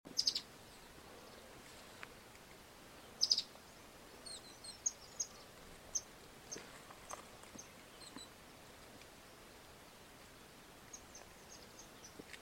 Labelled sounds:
Reunion Olive White-eye (Zosterops olivaceus)
- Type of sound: call
- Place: La Roche Ecrite Trail, France
- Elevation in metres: 2000
- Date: 2013-12-02 09:30